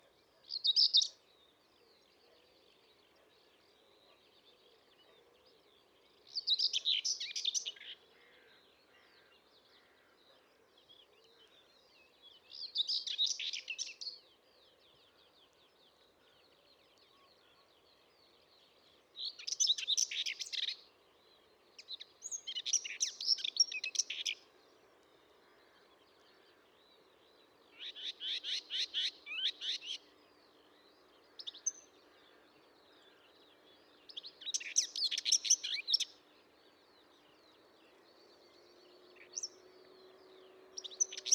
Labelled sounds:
Common Whitethroat (Curruca communis)
- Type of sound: song
- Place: Davron, Yvelines, Île-de-France, France
- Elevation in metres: 120
- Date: 2020-04-09 07:00